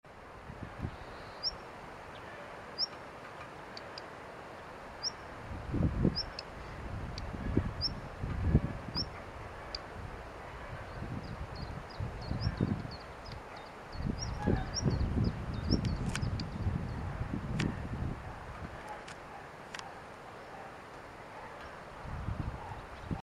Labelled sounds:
Black Redstart (Phoenicurus ochruros)
- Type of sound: call
- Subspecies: gibraltariensis
- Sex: male
- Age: adult
- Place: Toky, Pidvolochys'kyi district, Ternopil's'ka oblast, Ukraine
- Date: 2021-05-03 15:14